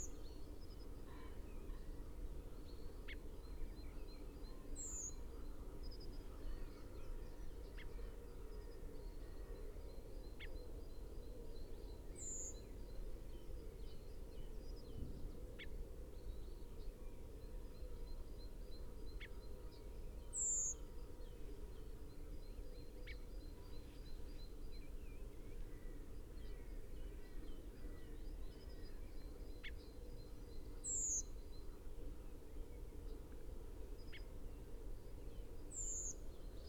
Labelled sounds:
Redwing (Turdus iliacus)
- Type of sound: call, flight call
- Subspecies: iliacus
- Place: Ryedale District (near Helperthorpe), North Yorkshire, England, United Kingdom
- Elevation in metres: 80
- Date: 2018-04-06 05:17
- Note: Redwing call ... not filtered ... parabolic ... background noise